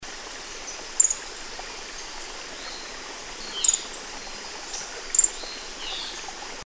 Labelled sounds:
Ochre-collared Piculet (Picumnus temminckii)
- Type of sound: chamado
- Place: Núcleo Caboclos - PETAR, Apiai-SP, São Paulo, Brazil
- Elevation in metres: 830
- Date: 2017-03-23 07:15